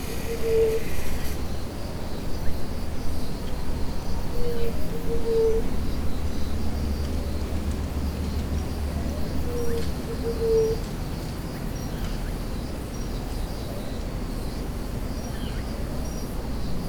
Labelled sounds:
Yungas Dove (Leptotila megalura)
- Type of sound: song